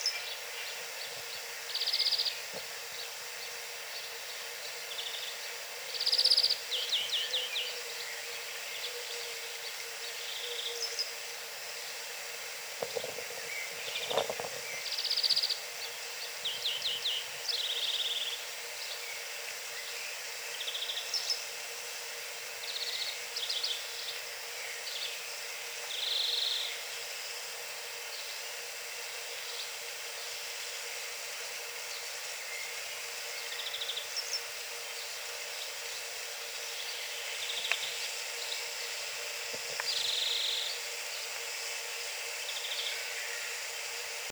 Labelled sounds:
European Greenfinch (Chloris chloris)
- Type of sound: song